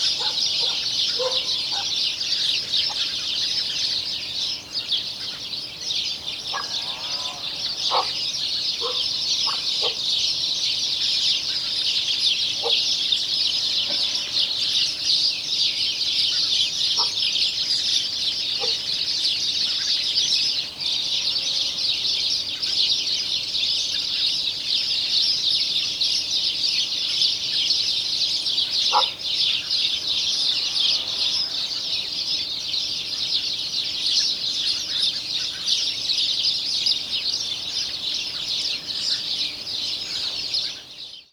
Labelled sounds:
House Sparrow (Passer domesticus)
- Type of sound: call